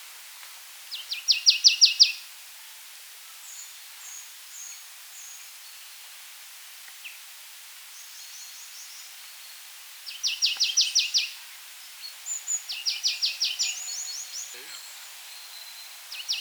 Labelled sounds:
Marsh Tit (Poecile palustris)
- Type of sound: song, trill
- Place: Lachaussée, Meuse, Grand Est, France
- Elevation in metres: 220
- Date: 2019-02-17 09:00